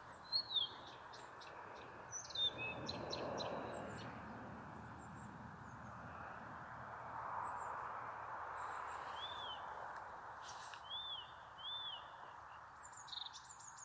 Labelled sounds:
Blyth's Reed Warbler (Acrocephalus dumetorum)
- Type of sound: song